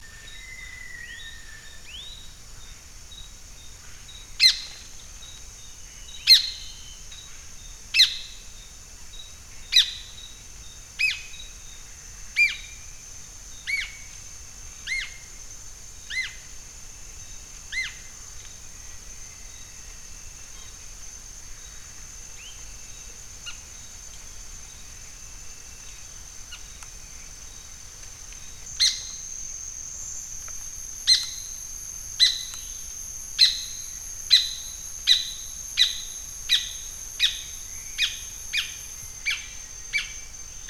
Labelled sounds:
Paradise Jacamar (Galbula dea)
- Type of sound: song
- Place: Carajás, Salobo area, Pará, Brazil
- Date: 2005-01-15 16:30
- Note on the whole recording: ID certainty 100%. (Archiv. tape 355 side A track 4 seq. A)